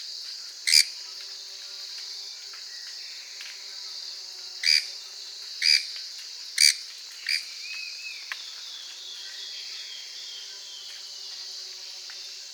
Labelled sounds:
Snethlage's Tody-Tyrant (Hemitriccus minor)